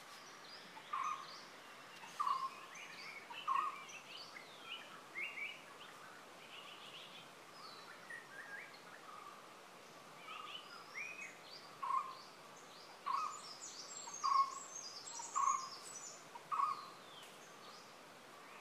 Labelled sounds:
White-cheeked Barbet (Psilopogon viridis)
- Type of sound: call
- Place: Aveda Poppal Wadi, Uttara Kannada, Karnataka, India
- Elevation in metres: 600
- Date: 2015-03-14 08:00
- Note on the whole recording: at least two individuals, iPhone4, unedited (as identified in Discussion when labelled "Mystery"